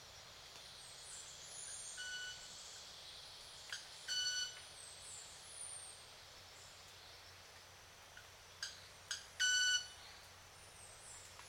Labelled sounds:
Club-winged Manakin (Machaeropterus deliciosus)
- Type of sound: song